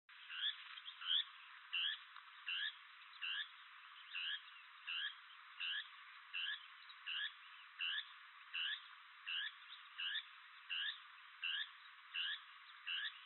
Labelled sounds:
Dusky Tapaculo (Scytalopus fuscus)
- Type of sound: song
- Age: adult
- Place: Umbral Plazoleta Negra, Santiago, Región Metropolitana, Chile
- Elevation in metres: 2000
- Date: 2024-02-03 7:30
- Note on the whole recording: Editado con RAVEN 1.6